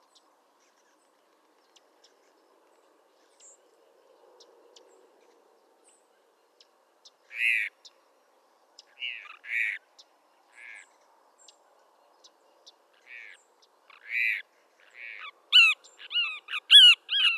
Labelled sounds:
Cassin's Kingbird (Tyrannus vociferans)